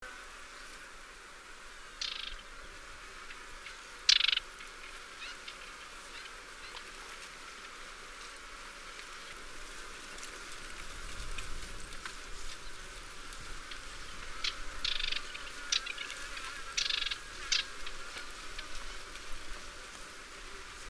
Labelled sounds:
Hume's Whitethroat (Curruca althaea)
- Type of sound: call
- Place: Tonkoko, Issyk Kul Province, Kyrgyzstan
- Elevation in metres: 1600
- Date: 2005-07-18 10:00